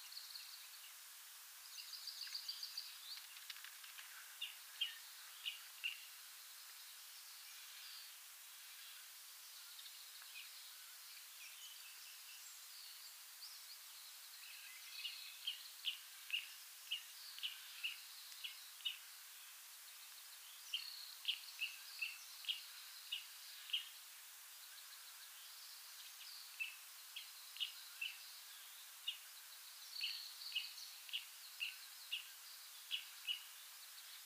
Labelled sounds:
Western Bluebird (Sialia mexicana)
- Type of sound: dawn song